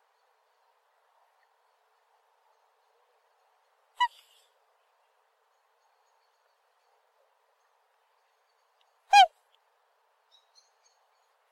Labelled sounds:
Black Swan (Cygnus atratus)
- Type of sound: call